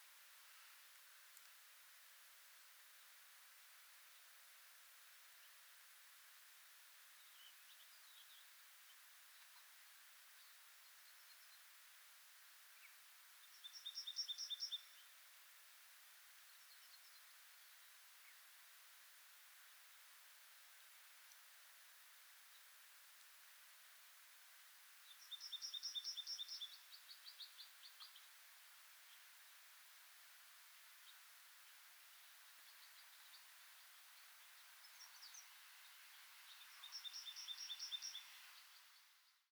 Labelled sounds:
White-capped Bunting (Emberiza stewarti)
- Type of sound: song
- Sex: male
- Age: adult
- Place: Chilishtak, Шурообод, Вилояти Хатлон, Tajikistan
- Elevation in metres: 1700
- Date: 2022-06-20 07:30